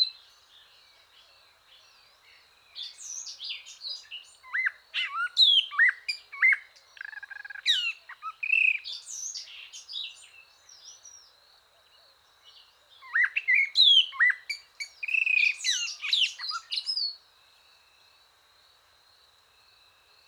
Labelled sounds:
Blue Mockingbird (Melanotis caerulescens)
- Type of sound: song